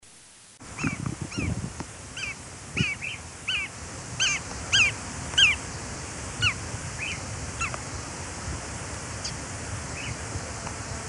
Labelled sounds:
Variable Hawk (Geranoaetus polyosoma)
- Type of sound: call
- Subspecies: poecilochrous
- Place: Carchi: Aguas Hediondas, Páramo El Angel, Ecuador
- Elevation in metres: 3600
- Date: 1990-11-16